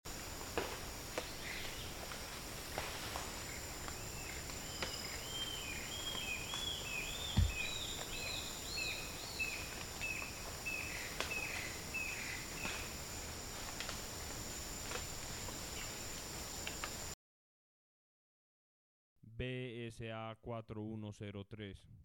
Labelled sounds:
Yellow-throated Antwren (Myrmotherula ambigua)